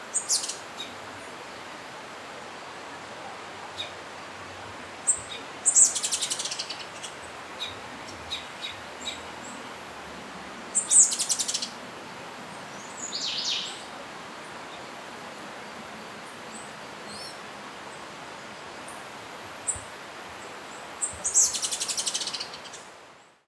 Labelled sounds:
Lemon-rumped Tanager (Ramphocelus icteronotus)